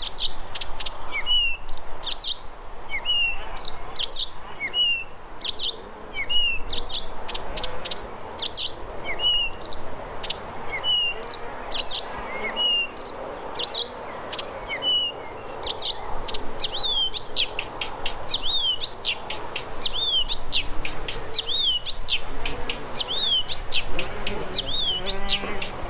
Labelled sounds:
Blyth's Reed Warbler (Acrocephalus dumetorum)
- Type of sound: song